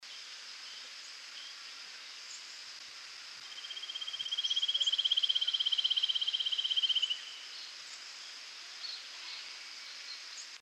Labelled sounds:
Little Bronze Cuckoo (Chrysococcyx minutillus)
- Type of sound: song
- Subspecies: russatus
- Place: Melihara, near Los Palos, East Timor
- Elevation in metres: 380
- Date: 2005-05-14